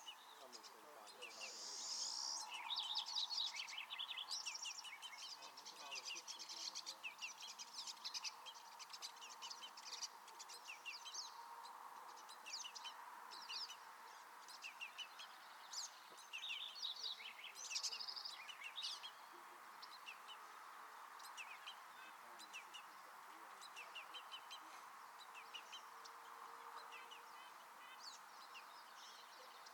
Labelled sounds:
Red Crossbill (Loxia curvirostra)
- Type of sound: call